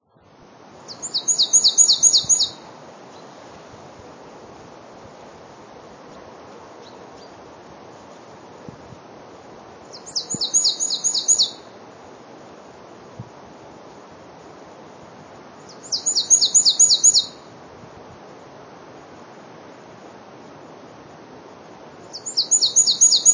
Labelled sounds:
Marsh Tit (Poecile palustris)
- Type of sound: song
- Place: Watermael-Boitsfort, Brussels, Belgium
- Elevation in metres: 100
- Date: 2013-04-01 14:30
- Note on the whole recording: Recording with Smartphone Motorola Defy + Less noise with Audacity